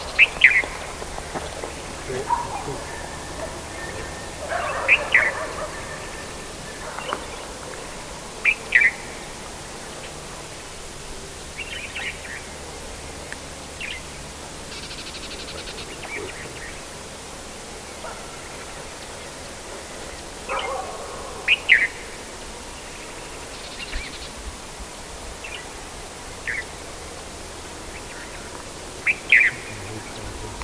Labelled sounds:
Red-vented Bulbul (Pycnonotus cafer)
- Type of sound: song
- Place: Siyana, Jalore, Rajasthan, India
- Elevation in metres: 180
- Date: 2016-01-17 15:00